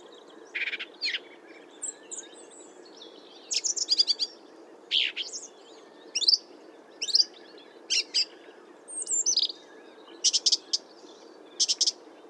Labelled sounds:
Song Thrush (Turdus philomelos)